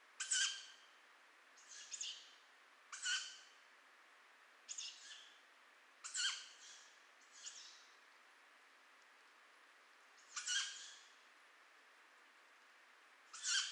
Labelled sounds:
Tawny Owl (Strix aluco)
- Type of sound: begging call